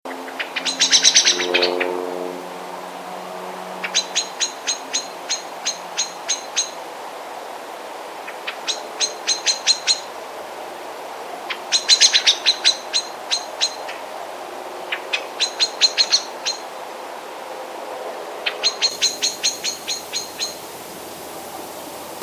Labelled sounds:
Common Blackbird (Turdus merula)
- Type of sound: alarm call
- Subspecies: merula
- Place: Old Woking, Surrey, England, United Kingdom
- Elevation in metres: 20
- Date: 2009-01-02 17:00